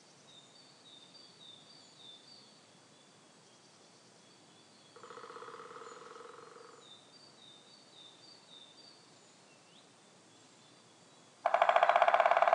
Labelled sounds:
White-backed Woodpecker (Dendrocopos leucotos)
- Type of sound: drumming